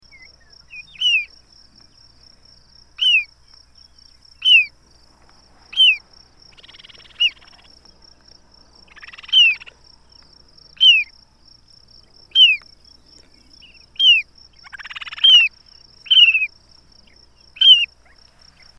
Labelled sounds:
Upland Sandpiper (Bartramia longicauda)
- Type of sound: call
- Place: Lemmon Lake Road, Grand River National Grasslands, Perkins Co., South Dakota, United States
- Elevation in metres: 720
- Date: 2012-06-11 06:00
- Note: calls from a young (~2-3 days old) chick in hand